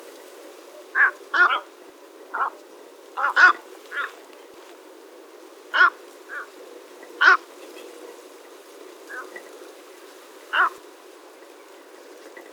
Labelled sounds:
Little Egret (Egretta garzetta)
- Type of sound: flight call
- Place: Castiglione della Pescaia, Provincia di Grosseto, Toscana, Italy
- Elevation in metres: 0
- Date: 2013-04-19 18:00